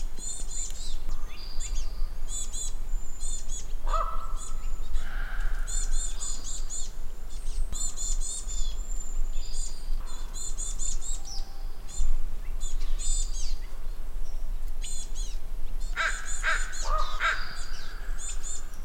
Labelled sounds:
Black-capped Chickadee (Poecile atricapillus)
- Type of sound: call
- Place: Quilcene, Jefferson County, Washington, United States
- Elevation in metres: 0
- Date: 2020-07-13 20:20